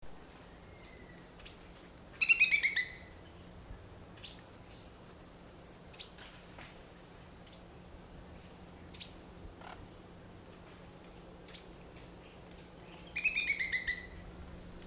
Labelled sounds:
Flammulated Bamboo Tyrant (Hemitriccus flammulatus)
- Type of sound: song
- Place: Rio Branco, Parque Zoobotânico da Universidade Federal do Acre, Brazil
- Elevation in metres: 160
- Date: 2014-05-23 15:31
- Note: Forest (fragment) with bamboo (Parque Zoobotânico/Universidade Federal do Acre)